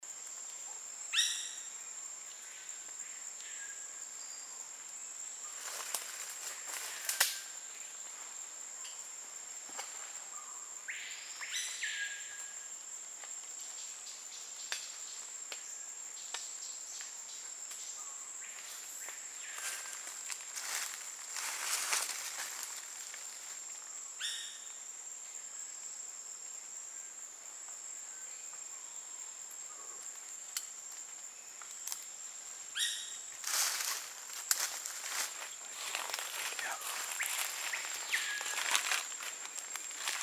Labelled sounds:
Guianan Red Cotinga (Phoenicircus carnifex)
- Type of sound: call
- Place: Sarakreek, Brokopondo, Suriname
- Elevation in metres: 70
- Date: 2017-11-23 09:11